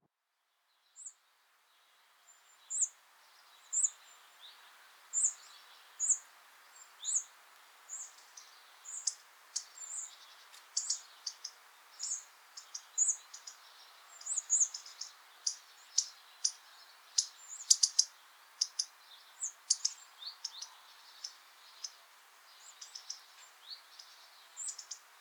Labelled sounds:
Hawfinch (Coccothraustes coccothraustes)
- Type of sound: flight call
- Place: Ida Gerhard, Netherlands
- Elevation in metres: 10
- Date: 2021-10-02 07:32